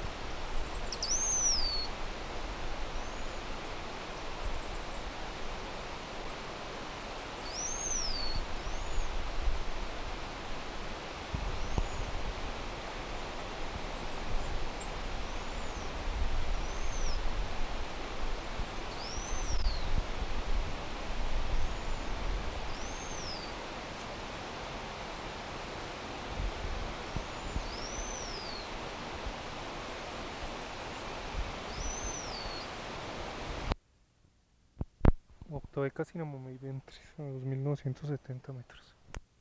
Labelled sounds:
Slaty-backed Chat-Tyrant (Ochthoeca cinnamomeiventris)